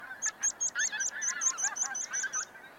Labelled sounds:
Meadow Pipit (Anthus pratensis)
- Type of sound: call
- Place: Blankenberge, West-Vlaanderen, Vlaanderen, Belgium
- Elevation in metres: 0
- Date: 2019-12-29 10:00
- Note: 1 bird calling while taking flight. ME66 + Zoom H5. HP Filter 750Hz, -6dB